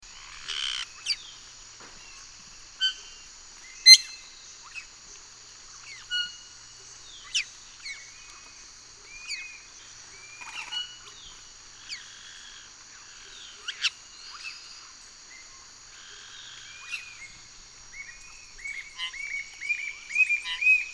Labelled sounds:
Black-headed Parrot (Pionites melanocephalus)
- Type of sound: call
- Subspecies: pallidus
- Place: Yasuní Research Station, Parque Nacional Yasuní, Orellana, Ecuador
- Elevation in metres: 250
- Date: 2011-01-08 07:50
- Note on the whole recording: various call types from a flock of perched birds; recorded from a canopy tower